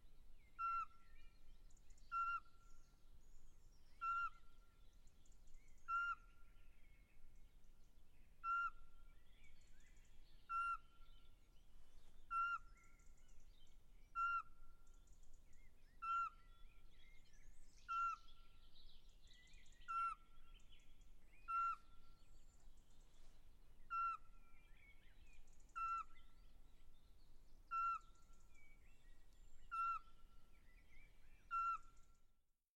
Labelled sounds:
Eurasian Pygmy Owl (Glaucidium passerinum)
- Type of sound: call